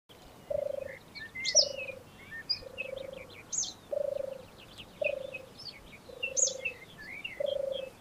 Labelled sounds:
European Turtle Dove (Streptopelia turtur)
- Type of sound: song
- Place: Oder-Spree (near Rietz-Neuendorf), Brandenburg, Germany
- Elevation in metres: 60
- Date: 2016-04-30 08:00